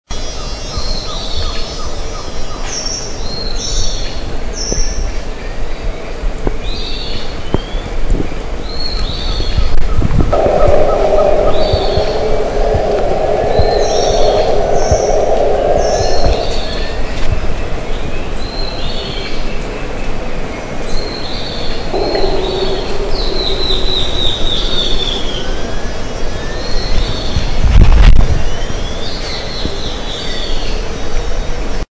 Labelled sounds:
Red-throated Piping Guan (Pipile cujubi)
- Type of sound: song
- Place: Tucuruí dam, right margin of the lake, state of Pará, Brazil
- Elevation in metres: 70
- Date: 2006-08-24 06:00
- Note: undergrowth, in land forest